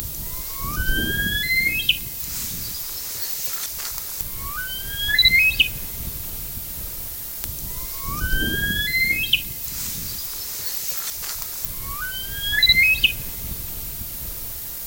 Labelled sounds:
Caspian Snowcock (Tetraogallus caspius)
- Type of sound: song
- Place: Yahyalı, Kayseri, Turkey
- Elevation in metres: 2400
- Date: 2019-06-05 08:00